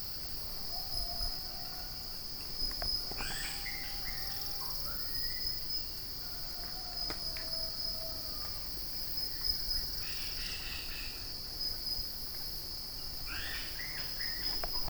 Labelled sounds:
Banggai Crow (Corvus unicolor)